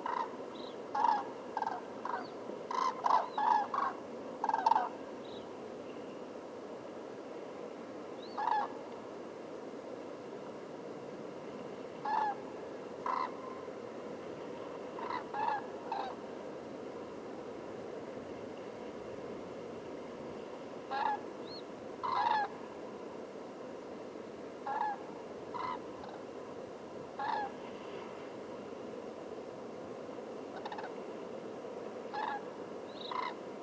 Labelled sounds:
Common Crane (Grus grus)
- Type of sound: nocturnal flight call